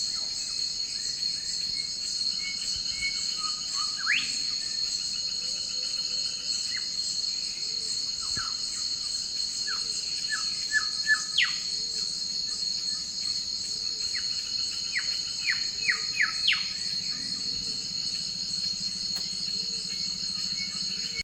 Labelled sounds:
Black-chinned Whistler (Pachycephala mentalis)
- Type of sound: song